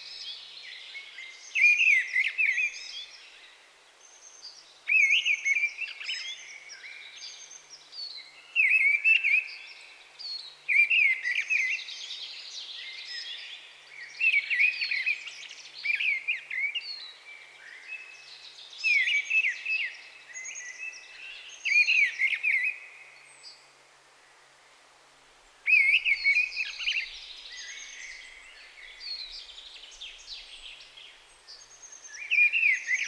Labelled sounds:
Mistle Thrush (Turdus viscivorus)
- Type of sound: song